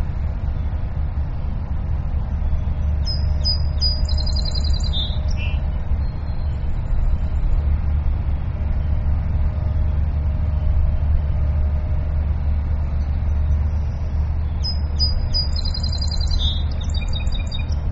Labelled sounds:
Song Sparrow (Melospiza melodia)
- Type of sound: song